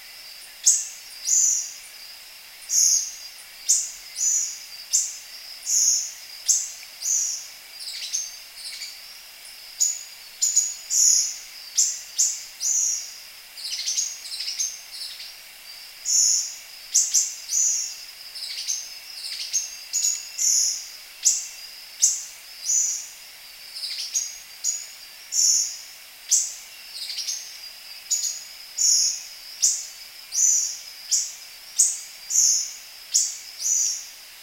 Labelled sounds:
Olive-green Tanager (Orthogonys chloricterus)
- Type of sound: song